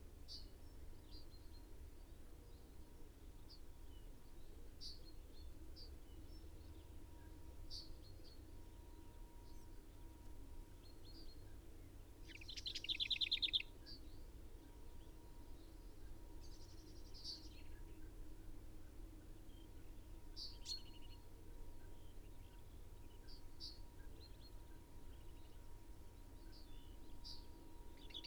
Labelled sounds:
Lesser Whitethroat (Curruca curruca)
- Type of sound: song